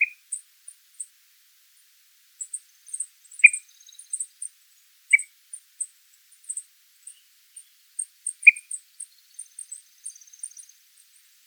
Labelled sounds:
Ash-throated Flycatcher (Myiarchus cinerascens)
- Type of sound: call